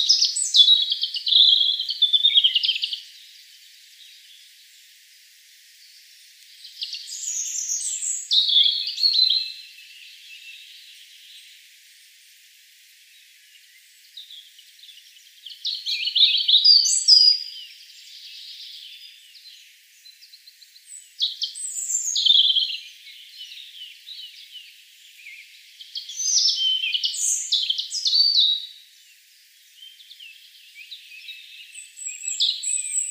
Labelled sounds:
European Robin (Erithacus rubecula)
- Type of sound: song